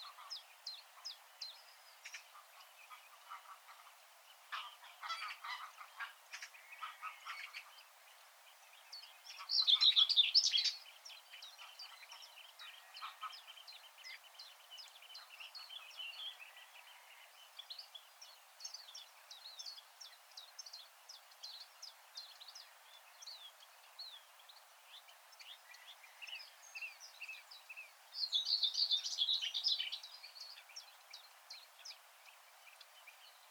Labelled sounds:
Common Whitethroat (Curruca communis)